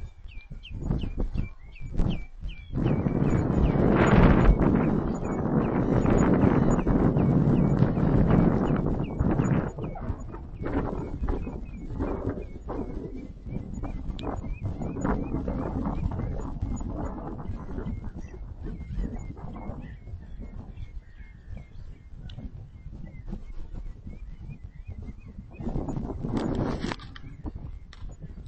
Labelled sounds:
Common Redshank (Tringa totanus)